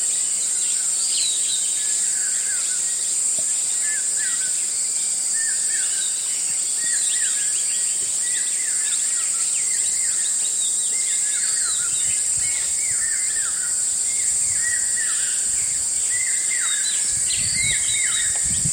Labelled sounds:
Common Hawk-Cuckoo (Hierococcyx varius)
- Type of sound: call
- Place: Pench NP, Madhya Pradesh, India
- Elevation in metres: 460
- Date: 2011-05-25 08:07